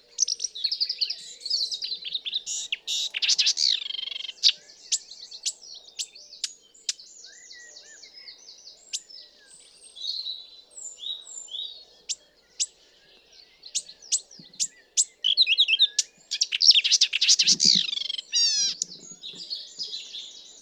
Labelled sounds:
Marsh Warbler (Acrocephalus palustris)
- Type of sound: song